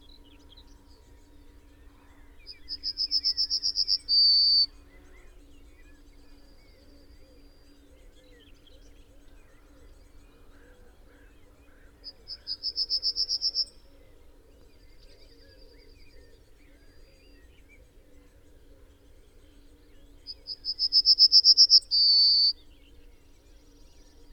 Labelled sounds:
Yellowhammer (Emberiza citrinella)
- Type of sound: song
- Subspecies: citrinella
- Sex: male
- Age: adult
- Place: Ryedale District, (near Helperthorpe), North Yorkshire, England, United Kingdom
- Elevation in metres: 80
- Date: 2019-06-15 07:36
- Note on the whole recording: Yellowhammer song ... call ... not filtered ... parabolic ... background noise